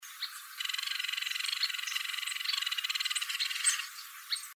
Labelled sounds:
Red-crowned Woodpecker (Melanerpes rubricapillus)
- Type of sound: call
- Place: Finca Getzemani, Colombia
- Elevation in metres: 1500
- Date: 2020-09-09 09:30